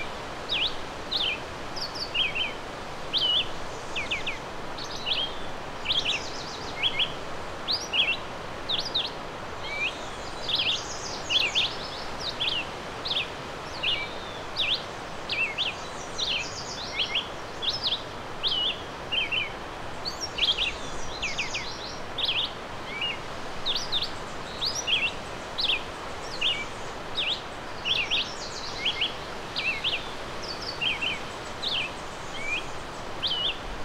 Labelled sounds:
Red-eyed Vireo (Vireo olivaceus)
- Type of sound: song